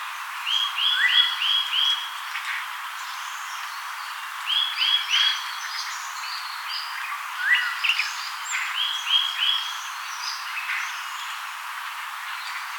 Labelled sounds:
Black-collared Apalis (Oreolais pulcher)
- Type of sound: song